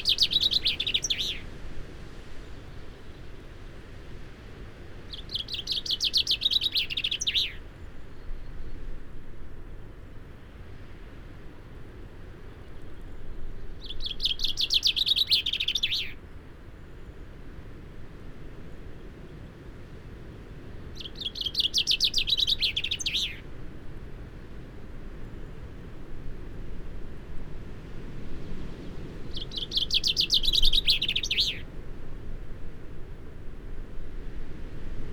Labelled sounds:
Common Chaffinch (Fringilla coelebs)